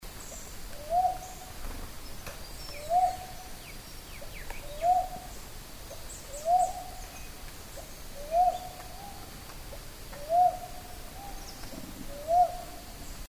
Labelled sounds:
Sultan's Cuckoo-Dove (Macropygia doreya)
- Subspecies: albicapilla
- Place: Sulawesi, Lore Lindu, Danau Tambing, Indonesia
- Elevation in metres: 1700
- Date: 2011-08-11 07:00
- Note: This taxon now sometimes treated as M. albicapilla Sulawesi Cuckoo-dove